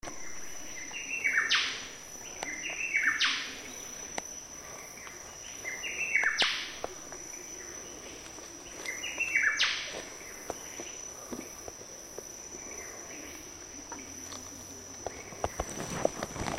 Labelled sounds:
Fiji Whistler (Pachycephala vitiensis)
- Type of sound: song
- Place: Natewa, Nr Loa, Cakaudrove, Northern Division, Fiji
- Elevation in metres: 40
- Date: 2013-06-13 07:00
- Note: Singing in mid-stratum in vine forest that had been logged some years back, with Silktails in the same area